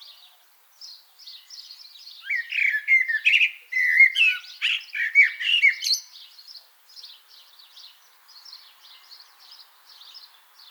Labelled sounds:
Common Blackbird (Turdus merula)
- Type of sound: song